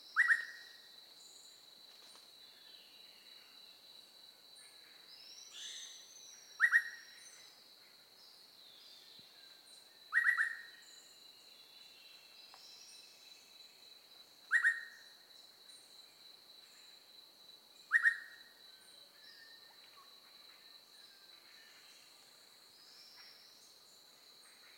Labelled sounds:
Schwartz's Antthrush (Chamaeza turdina)